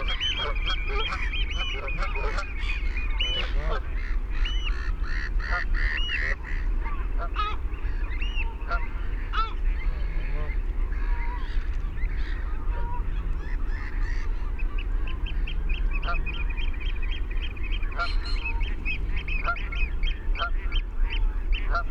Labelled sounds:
Canada Goose (Branta canadensis)
- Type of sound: call